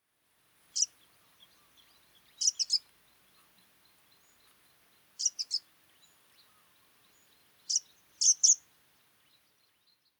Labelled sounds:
Grey-breasted Prinia (Prinia hodgsonii)
- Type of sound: call
- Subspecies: erro
- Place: Ban Hat Kanxa (Mekong), Vientiane Prefecture, Laos
- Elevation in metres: 160
- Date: 2024-03-23 07:15